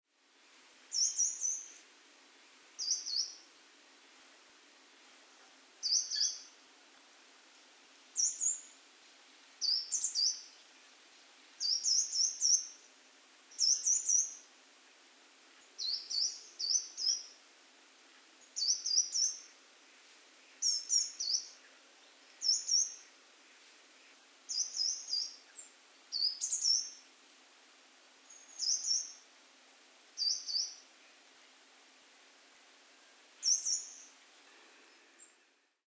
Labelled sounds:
Coal Tit (Periparus ater)
- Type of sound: call
- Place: Duivenvoordseweg z, Voorschoten, ZH, Netherlands
- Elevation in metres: -0
- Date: 2012-09-05 06:50
- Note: Two bird fouraging in row of Poplars. Probably migrators. [52.117, 4.404]